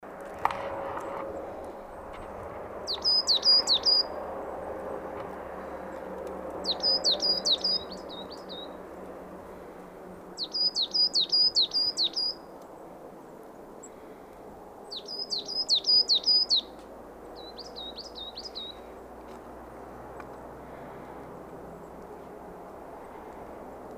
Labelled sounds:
Coal Tit (Periparus ater)
- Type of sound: song
- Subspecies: ater
- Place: above Ochsengarten, Faltegartenköpfl, Stubaier Alpen, Tirol, Austria
- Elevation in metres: 1650
- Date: 2011-02-24 11:55